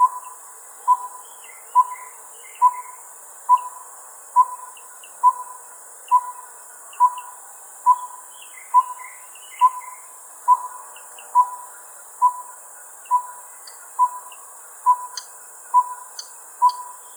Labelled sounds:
Red-rumped Tinkerbird (Pogoniulus atroflavus)
- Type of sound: song